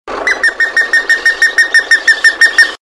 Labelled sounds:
Plumbeous Ibis (Theristicus caerulescens)
- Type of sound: alarm call
- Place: Fortín Toledo, Dpto Boquerón, Paraguay
- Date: 2007-10-10 10:00
- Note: alarm call